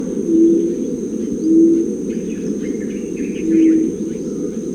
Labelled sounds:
Green-billed Coucal (Centropus chlororhynchos)
- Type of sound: call
- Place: Sinharaja, Sri Lanka
- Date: 2022-03-05 08:08
- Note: Same individual as my other recording 1 minute apart. Sad that I can't do much to salvage this recording taken in the village. Low pitched "wooo, wooo" humming by the bird, each time uttered while moving its head downwards in a steady motion. I was only about 10 metres from the bird, but it was still quite soft to my ears. Isolated to ~200hz to ~500hz using Equaliser, then reduced noise